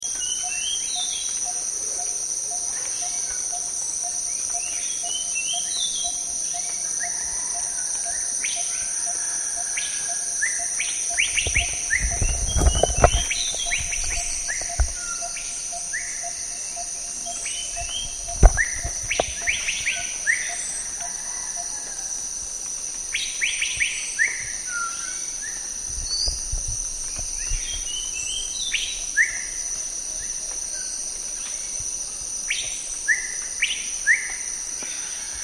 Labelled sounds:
Philippine Fairy-bluebird (Irena cyanogastra)
- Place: PICOP, Bislig, Mindanao, Philippines
- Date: 2009-05-08 05:30